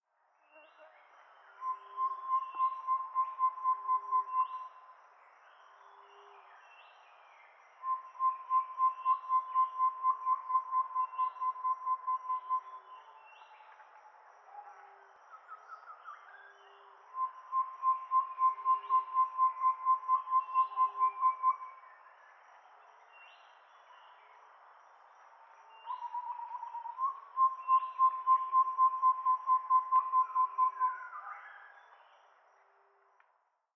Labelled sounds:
Black-throated Babbler (Stachyris nigricollis)
- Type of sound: song
- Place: nr. Lesan Protection Forest, Kabupaten Berau, Kalimantan Timur, Indonesia
- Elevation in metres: 90
- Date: 2019-07-10 08:00